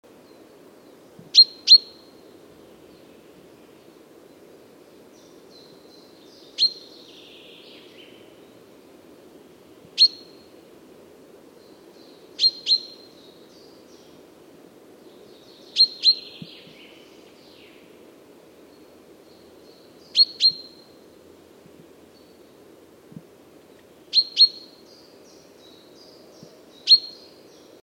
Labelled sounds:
Common Chaffinch (Fringilla coelebs)
- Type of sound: call
- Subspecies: coelebs
- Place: Hrabenov (SU), Czech Republic
- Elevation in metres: 450
- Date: 2010-04-04 12:12